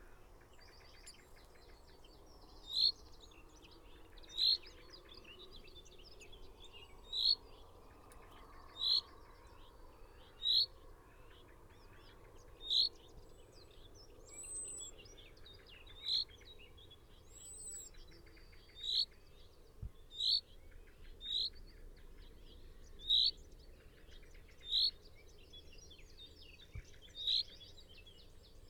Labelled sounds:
Common Chaffinch (Fringilla coelebs)
- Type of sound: call
- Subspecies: coelebs
- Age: adult
- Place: Ryedale District, (near West Lutton), North Yorkshire, England, United Kingdom
- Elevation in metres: 90
- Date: 2019-06-22 07:58